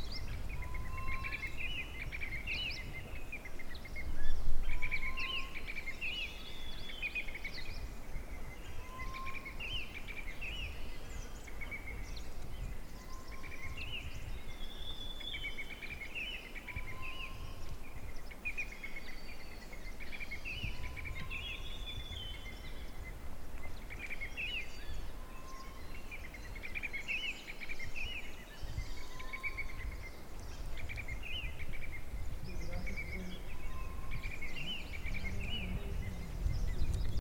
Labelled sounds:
Collared Grosbeak (Mycerobas affinis)
- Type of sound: call